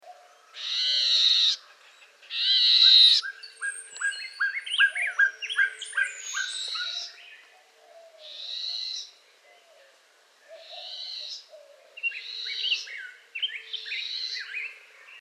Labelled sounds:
Ferruginous Pygmy Owl (Glaucidium brasilianum)
- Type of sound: song
- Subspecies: cactorum
- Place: Cañón Cieneguilla, Alamos, Sonora, MX, Mexico
- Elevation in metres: 400
- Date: 2019-07-25 06:13
- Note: one short song while being scolded by Vireo flavoviridis